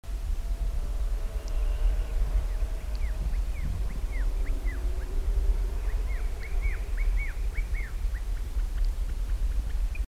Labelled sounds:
Jameson's Snipe (Gallinago jamesoni)
- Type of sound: song
- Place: La Muralla, Leimebamba, Amazonas, Peru
- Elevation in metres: 3000
- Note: aerial display at dawn